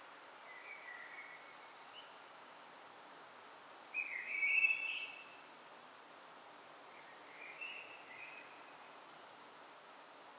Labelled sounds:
Common Blackbird (Turdus merula)
- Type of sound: song